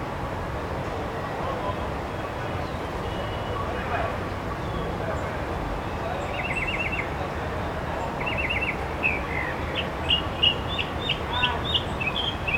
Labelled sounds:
Northern Mockingbird (Mimus polyglottos)
- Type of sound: song